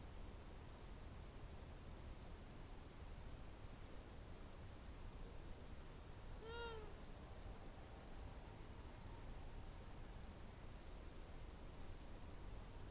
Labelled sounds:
Long-eared Owl (Asio otus)
- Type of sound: song